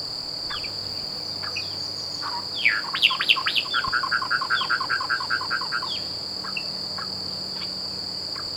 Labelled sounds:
Greater Swamp Warbler (Acrocephalus rufescens)
- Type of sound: song
- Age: adult
- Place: West Kolwa (near Kisumu), Kisumu Central, Kisumu County, Kenya
- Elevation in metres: 1100
- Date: 2023-06-07 07:00